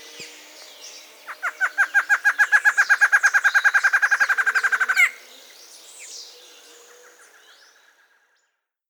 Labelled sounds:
Barred Antshrike (Thamnophilus doliatus)
- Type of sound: song
- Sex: male
- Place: Mana Dulce, Cundinamarca, Colombia
- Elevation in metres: 380
- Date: 2020-04-14 08:00